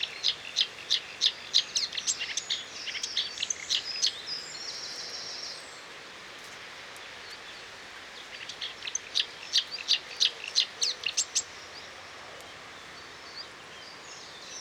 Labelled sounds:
Marsh Warbler (Acrocephalus palustris)
- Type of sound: song